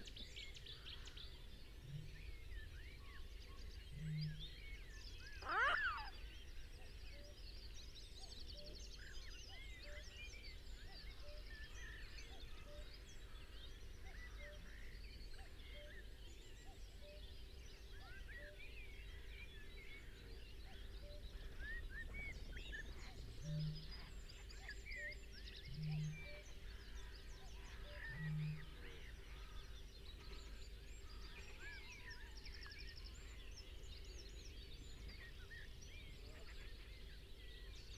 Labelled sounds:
Mute Swan (Cygnus olor)
- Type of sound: call